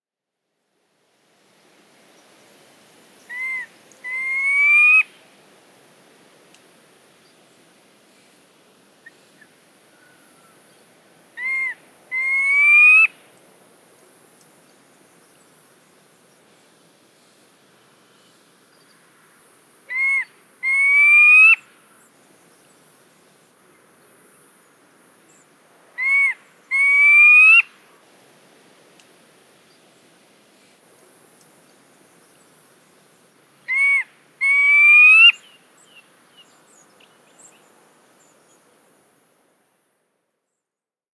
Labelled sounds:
Brown Quail (Synoicus ypsilophorus)
- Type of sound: song
- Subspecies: australis
- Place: Pitt Town Lagoon, New South Wales, Australia
- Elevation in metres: 0
- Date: 2013-12-15 10:30